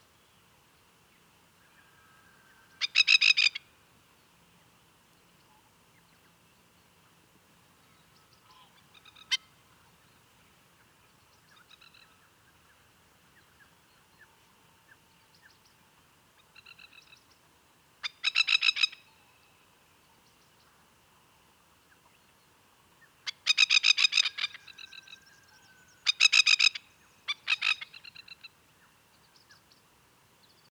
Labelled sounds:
Masked Lapwing (Vanellus miles)
- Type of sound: song